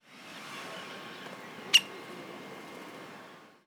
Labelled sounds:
Syrian Woodpecker (Dendrocopos syriacus)
- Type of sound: call
- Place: Jurilovca, Jurilovca, Tulcea, Romania
- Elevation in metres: 0
- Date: 2023-07-02 19:15